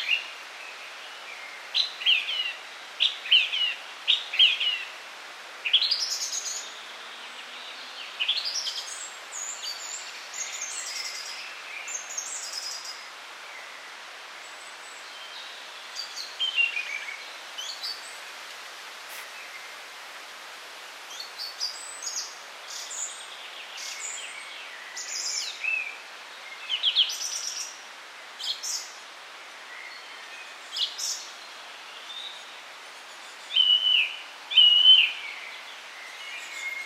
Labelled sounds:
Song Thrush (Turdus philomelos)
- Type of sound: song